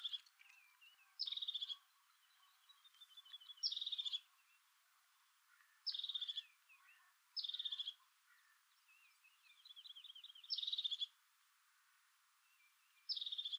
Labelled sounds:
European Crested Tit (Lophophanes cristatus)
- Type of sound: call, song
- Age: adult
- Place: Oder-Spree (near Spreenhagen), Brandenburg, Germany
- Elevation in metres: 40
- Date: 2024-02-25 07:06